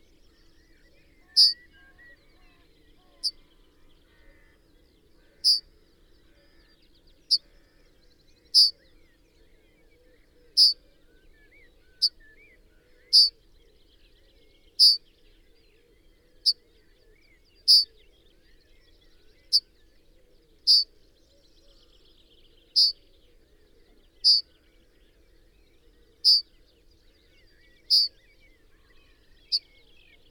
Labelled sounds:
Yellowhammer (Emberiza citrinella)